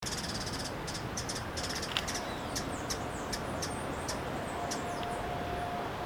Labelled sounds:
Rufous-tailed Hummingbird (Amazilia tzacatl)
- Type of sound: song
- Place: Cortijo de San José, Sabaneta, Antioquia, Colombia
- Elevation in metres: 1600
- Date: 2013-12-02 13:43
- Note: Singing while flying in a tree